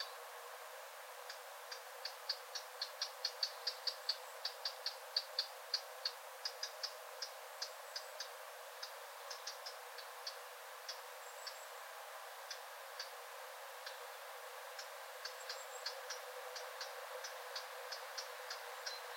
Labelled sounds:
Eurasian Blackcap (Sylvia atricapilla)
- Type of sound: alarm call